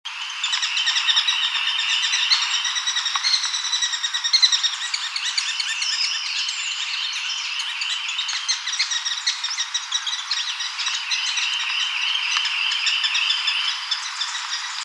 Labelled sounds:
Red-stained Woodpecker (Veniliornis affinis)
- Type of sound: song
- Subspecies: affinis
- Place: RPPN Serra Bonita, Camacan-BA, Bahia, Brazil
- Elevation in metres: 800
- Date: 2004-09-14 00:00